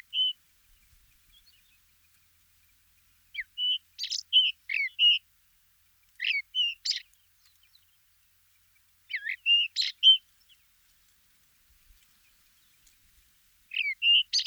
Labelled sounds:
Whinchat (Saxicola rubetra)